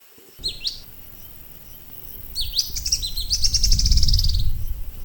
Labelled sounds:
Violet Cuckoo (Chrysococcyx xanthorhynchus)
- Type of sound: call
- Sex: male
- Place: Phu Khieo WS, Chaiyaphum, Thailand
- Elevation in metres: 700
- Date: 2022-08-12 16:00